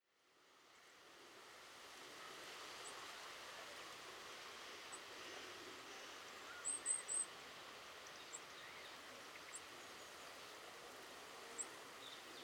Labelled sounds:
Goldcrest (Regulus regulus)
- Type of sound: call
- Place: Telpost De Vulkaan, Den Haag, Zuid-Holland, Netherlands
- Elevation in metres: 30
- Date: 2022-10-23 13:23